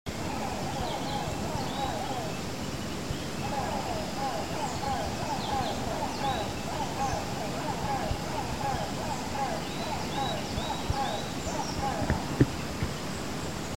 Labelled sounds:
Rufous Hornbill (Buceros hydrocorax)
- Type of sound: call
- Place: Hamut Camp, Cagayan Province, Luzon, Philippines
- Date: 1994-01-03
- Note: birds calling, possibly duetting